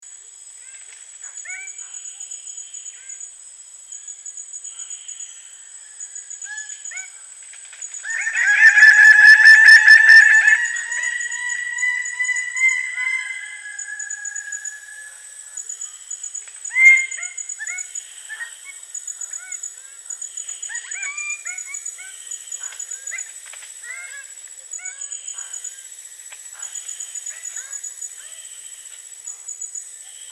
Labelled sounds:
Greater Bird-of-paradise (Paradisaea apoda)
- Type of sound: call
- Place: Kiunga Km17 on road to Tabubil, Papua New Guinea
- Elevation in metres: 70
- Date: 2007-06-21 16:31
- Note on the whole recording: The two BoPs in a mixed lekking site. Somewhat filtered for low noise (humans talking). Multiple birds of both species in vicinity